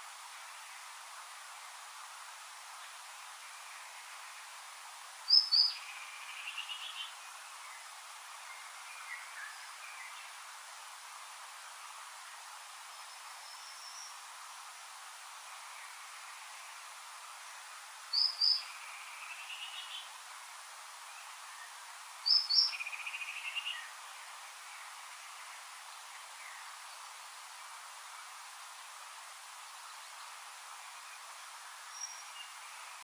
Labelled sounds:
Black Redstart (Phoenicurus ochruros)